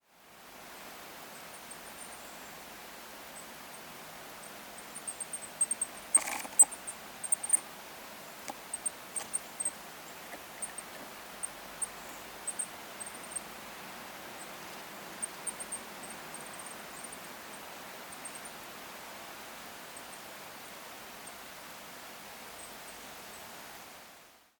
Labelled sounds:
Goldcrest (Regulus regulus)
- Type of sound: call
- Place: Genova, Città Metropolitana di Genova, Liguria, Italy
- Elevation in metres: 440
- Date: 2020-12-08 16:39
- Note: this Goldcrest was singing and moving on my audiomoth recorder